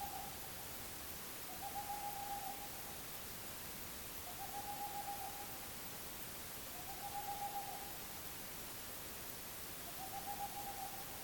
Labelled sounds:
Boreal Owl (Aegolius funereus)
- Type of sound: song